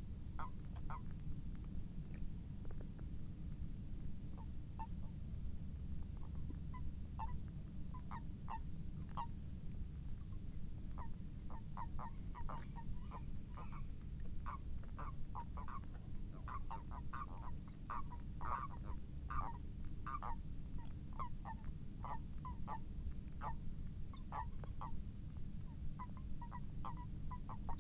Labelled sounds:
Common Toad (Bufo bufo)
- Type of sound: advertisement call